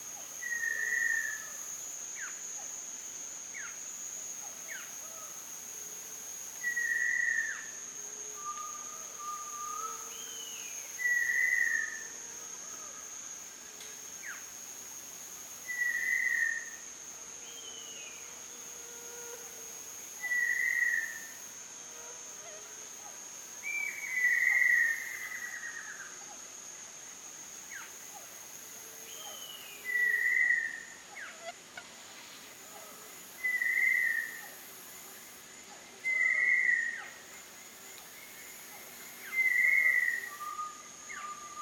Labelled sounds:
Little Tinamou (Crypturellus soui)
- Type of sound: song
- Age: adult
- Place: Taquaral de Goiás, Taquaral de Goiás, Goiás, Brazil
- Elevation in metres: 750
- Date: 2023-02-27 18:41
- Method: in the hand